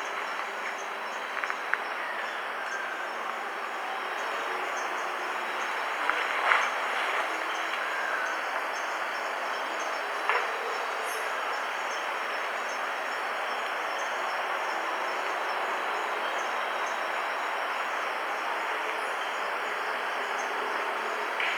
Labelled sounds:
Sulawesi Scops Owl (Otus manadensis)
- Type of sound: song